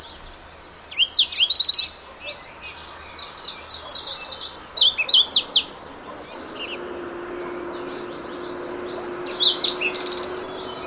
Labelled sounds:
Martens's Warbler (Phylloscopus omeiensis)
- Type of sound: song
- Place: Erlang, Sichuan, China
- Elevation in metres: 2400
- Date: 2015-06-08 11:00